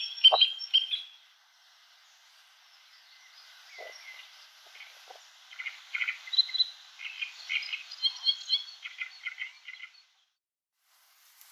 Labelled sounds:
Great Reed Warbler (Acrocephalus arundinaceus)
- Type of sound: song